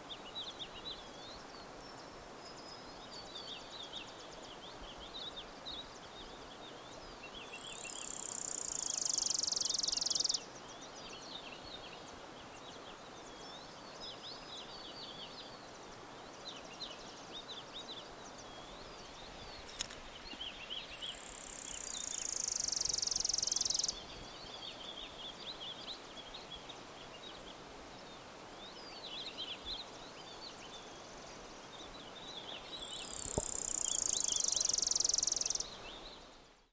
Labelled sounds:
Buff-barred Warbler (Phylloscopus pulcher)
- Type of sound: song